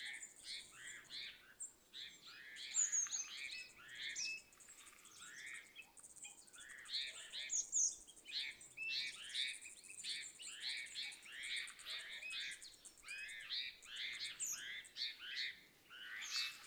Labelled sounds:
Plain Laughingthrush (Pterorhinus davidi)
- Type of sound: call